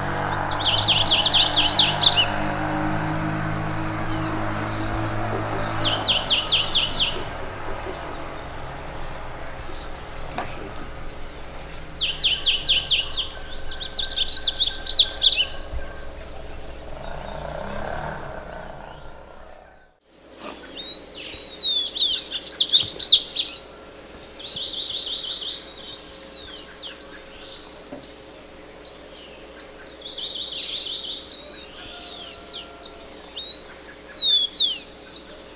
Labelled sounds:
Goldman's Warbler (Setophaga goldmani)
- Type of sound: song